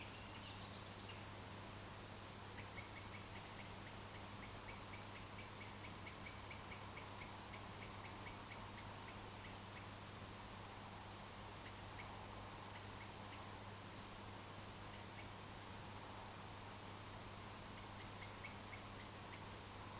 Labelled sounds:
Common Blackbird (Turdus merula)
- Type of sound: alarm call
- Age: adult
- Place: Great Britain (near Warminster), Wiltshire, England, United Kingdom
- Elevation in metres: 110
- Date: 2021-01-10 16:30